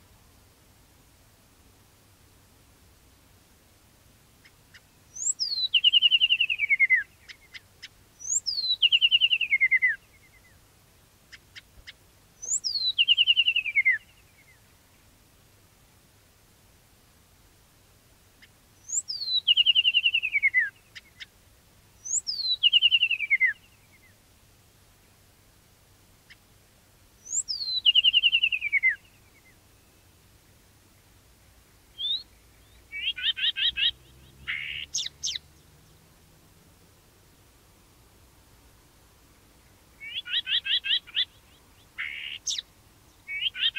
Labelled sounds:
Blyth's Reed Warbler (Acrocephalus dumetorum)